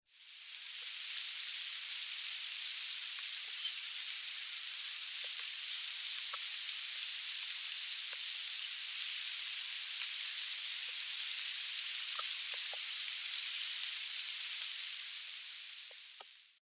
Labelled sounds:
Green-and-black Fruiteater (Pipreola riefferii)
- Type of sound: song
- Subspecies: confusa
- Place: Napo: 'Cabañas San Isidro', 1-2 km SW Cosanga, Ecuador
- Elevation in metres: 2050